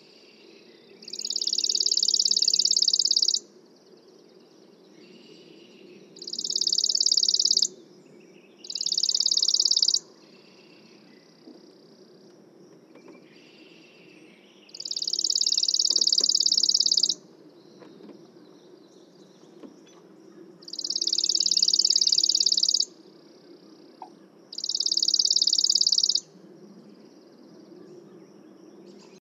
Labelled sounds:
Chipping Sparrow (Spizella passerina)
- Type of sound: song